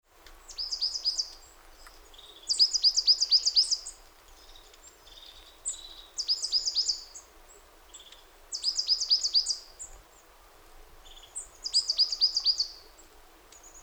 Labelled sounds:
Coal Tit (Periparus ater)
- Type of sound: song
- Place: Gmina Lipowiec Kościelny, mławski, mazowieckie, Poland
- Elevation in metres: 170
- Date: 2017-02-05 09:00